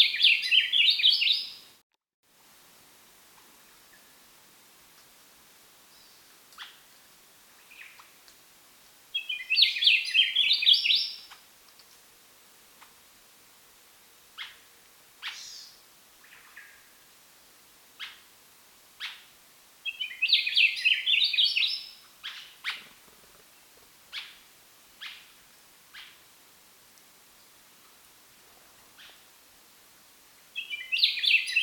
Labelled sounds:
Akiapolaau (Hemignathus wilsoni)
- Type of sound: song